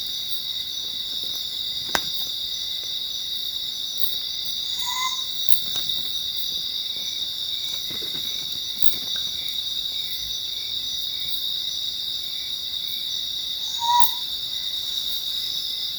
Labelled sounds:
Black-banded Owl (Strix huhula)
- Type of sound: call